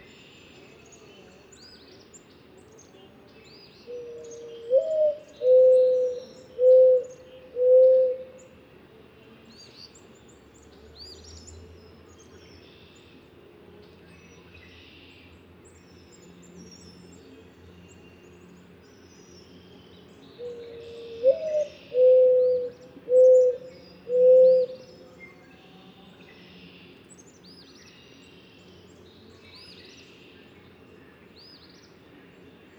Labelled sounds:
Mourning Dove (Zenaida macroura)